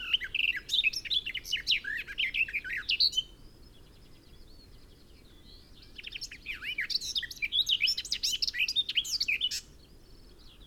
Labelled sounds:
Garden Warbler (Sylvia borin)
- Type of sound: song